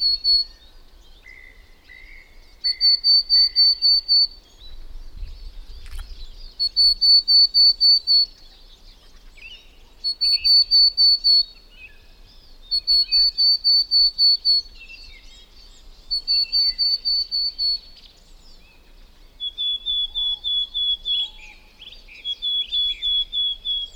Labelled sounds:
Willow Tit (Poecile montanus)
- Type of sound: song